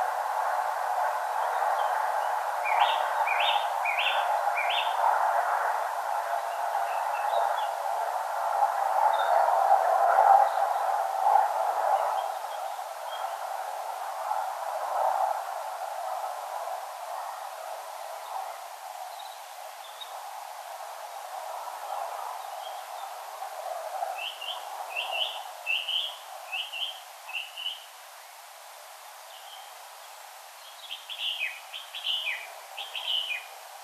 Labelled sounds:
Song Thrush (Turdus philomelos)
- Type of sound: song